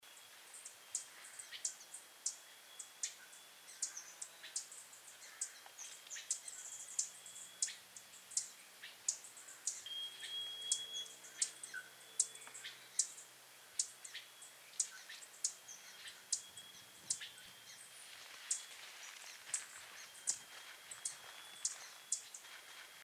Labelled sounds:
Bay-chested Warbling Finch (Castanozoster thoracicus)
- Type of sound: call
- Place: Pico da Caledônia, Nova Friburgo, Rio de Janeiro, Brazil
- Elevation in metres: 1600
- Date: 2017-06-07 15:10
- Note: DCB 734-7